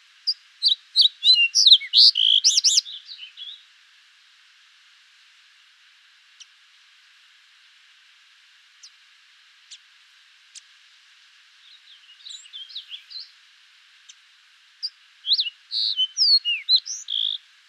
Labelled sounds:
Slate-colored Fox Sparrow (Passerella schistacea)